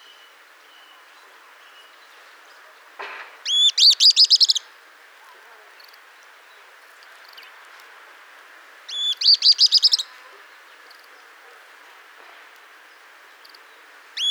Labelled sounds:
Rusty-fronted Canastero (Asthenes ottonis)
- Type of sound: song